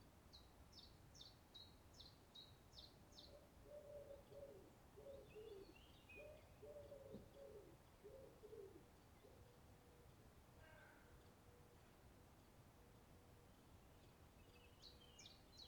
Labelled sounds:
Common Chiffchaff (Phylloscopus collybita)